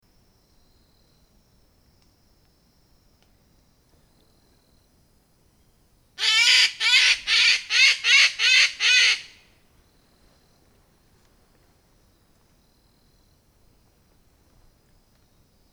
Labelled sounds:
Western Parotia (Parotia sefilata)
- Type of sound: call
- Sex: male
- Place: Arfak Mountain Trek, near Mokwan Village, Irian Jaya Barat, Papua, Indonesia
- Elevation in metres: 1500
- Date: 2013-08-04 08:31